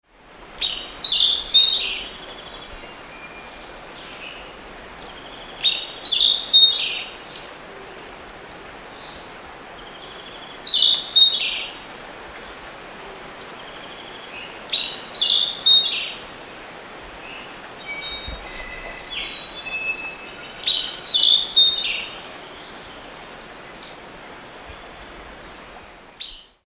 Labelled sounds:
Black-headed Nightingale-Thrush (Catharus mexicanus)
- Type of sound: song
- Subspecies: yaegeri
- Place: Cusuco National Park, Honduras
- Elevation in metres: 1611
- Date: 2012-07-06 07:39